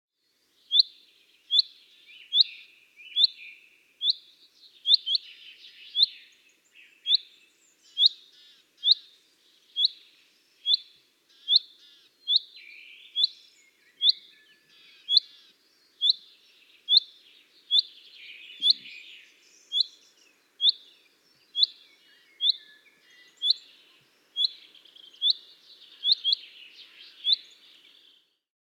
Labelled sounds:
Common Redstart (Phoenicurus phoenicurus)
- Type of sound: call
- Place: Le Dévoluy, Hautes-Alpes, Provence-Alpes-Côte d'Azur, France
- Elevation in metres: 1000
- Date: 2011-05-17